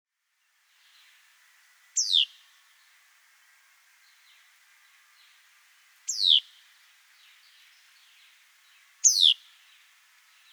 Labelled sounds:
White-browed Laughingthrush (Pterorhinus sannio)
- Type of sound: call
- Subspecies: comis
- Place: Heilongtan Park, Lijiang, Yunnan, China
- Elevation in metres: 2400
- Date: 2021-07-13 10:00